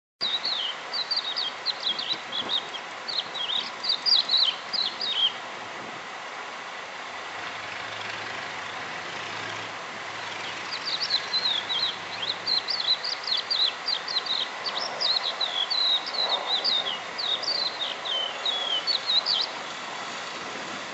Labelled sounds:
Crested Lark (Galerida cristata)
- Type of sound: song
- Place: Hirtshals, Hjørring Municipality, North Denmark Region, Denmark
- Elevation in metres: 10
- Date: 2007-05-19